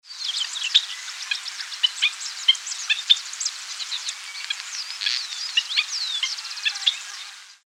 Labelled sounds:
Warbling Doradito (Pseudocolopteryx flaviventris)
- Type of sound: call
- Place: Saladillo, Buenos Aires, Argentina